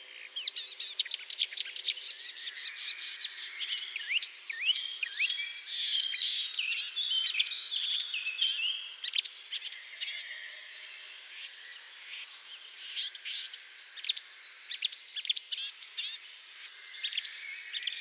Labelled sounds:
Marsh Warbler (Acrocephalus palustris)